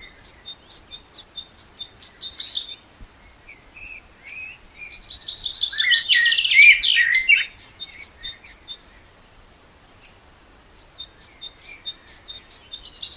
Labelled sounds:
Common Blackbird (Turdus merula)
- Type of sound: song